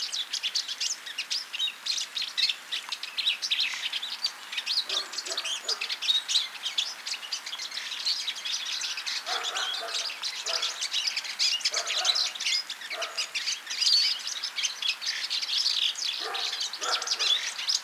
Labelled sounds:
Black-chinned Siskin (Spinus barbatus)